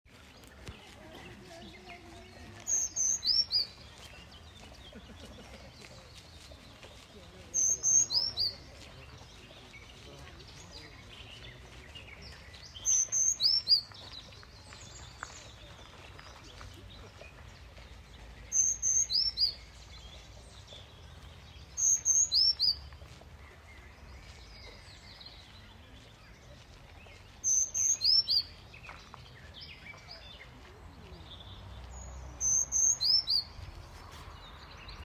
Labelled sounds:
European Robin (Erithacus rubecula)
- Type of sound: song, subsong
- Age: adult
- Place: Visingsö Svensgården, Jönköping Municipality, Jönköpings län, Sweden
- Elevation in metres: 110
- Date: 2023-05-20 15:30
- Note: Example of odd song